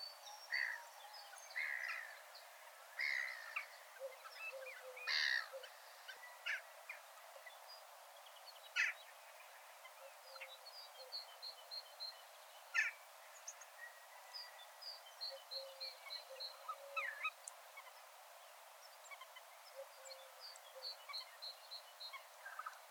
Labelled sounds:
Black-tailed Godwit (Limosa limosa)